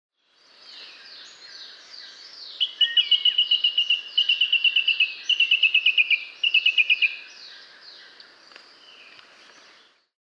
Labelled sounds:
Moustached Tinkerbird (Pogoniulus leucomystax)
- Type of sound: call
- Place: Magamba forest reserve, Tanga, Tanzania
- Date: 2019-11-02 15:00